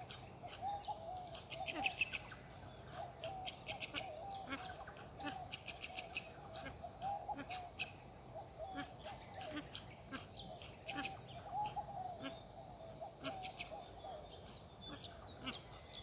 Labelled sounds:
Raja Shelduck (Radjah radjah)